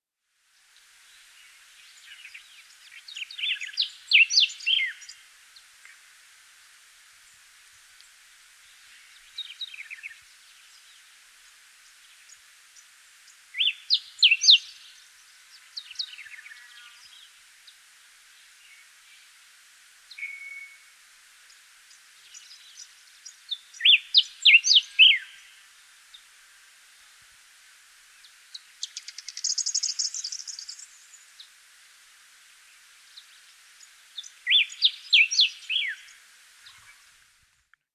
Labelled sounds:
Golden-billed Saltator (Saltator aurantiirostris)
- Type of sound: song
- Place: Celendin, Cajamarca, Peru
- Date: 2008-01-08 12:30
- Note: ID certainty 90%. (Archiv. tape 527 side A track 175 seq. A)